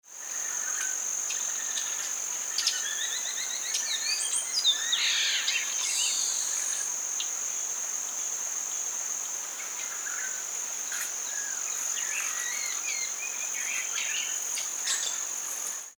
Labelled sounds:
Brown-capped Weaver (Ploceus insignis)
- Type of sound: call
- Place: Kirimia, Semuliki National Park, Bundibugyo, Western Region, Uganda
- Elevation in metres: 700
- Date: 2015-03-07 10:52